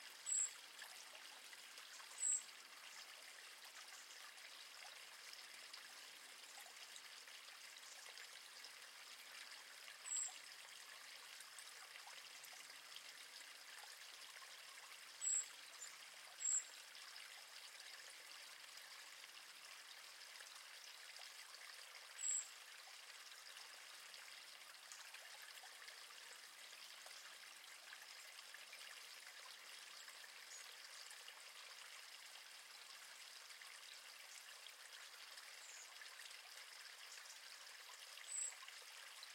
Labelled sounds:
Eurasian Treecreeper (Certhia familiaris)
- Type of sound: call
- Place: Underhill Farm, Peak National Park, Staffordshire, England, United Kingdom
- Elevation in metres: 340
- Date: 2017-10-26 09:00
- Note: Calling from a hawthorn while foraging around 2m above ground